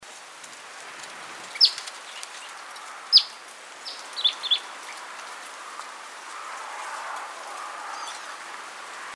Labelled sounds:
Ash-throated Casiornis (Casiornis fuscus)
- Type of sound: call
- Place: Ouricuri, Pernambuco State, Brazil
- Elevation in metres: 500
- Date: 2013-01-17 14:30
- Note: Response to playback from a bird about 2-5m up in arid deciduous caatinga vegetation (canopy 5-7m). This voice is remarkably like vocalizations from Myiarchus semirufus!